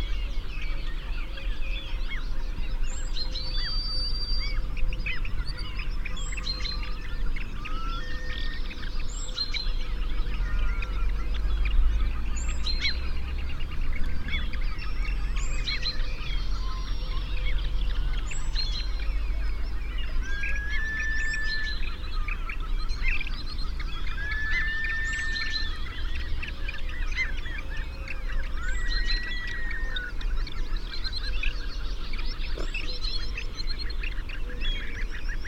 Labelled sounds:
Common Sandpiper (Actitis hypoleucos)